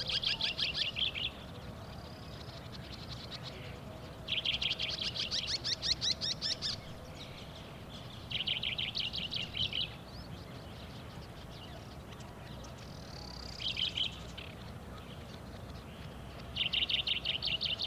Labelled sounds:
Sahel Bush Sparrow (Gymnoris dentata)
- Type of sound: song